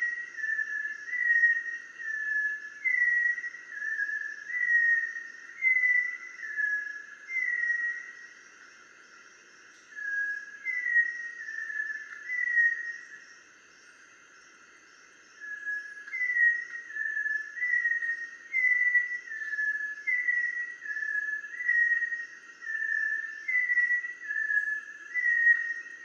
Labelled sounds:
White-necked Thrush (Turdus albicollis)
- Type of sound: song